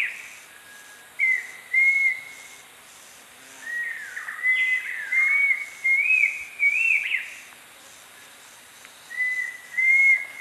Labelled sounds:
Cinnamon Attila (Attila cinnamomeus)